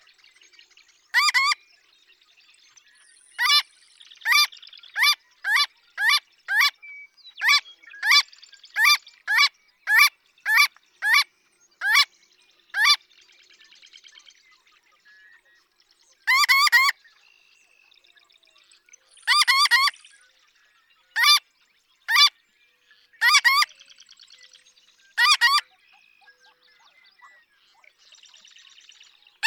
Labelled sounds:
Marbled Godwit (Limosa fedoa)
- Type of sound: call